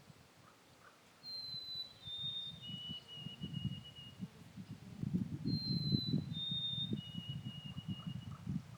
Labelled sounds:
White-throated Sparrow (Zonotrichia albicollis)
- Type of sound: song
- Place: Likely airstrip, Spanish Lake Rd, British Columbia, Canada
- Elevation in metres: 950
- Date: 2016-06-02 10:00